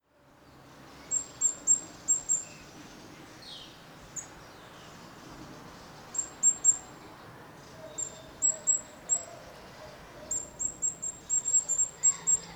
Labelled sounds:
Common Firecrest (Regulus ignicapilla)
- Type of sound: call
- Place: Centre de Camping, Ain Soltane, Ghardimaou, Gouvernorat de Jendouba, Tunisia
- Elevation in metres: 750
- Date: 2015-11-13 07:30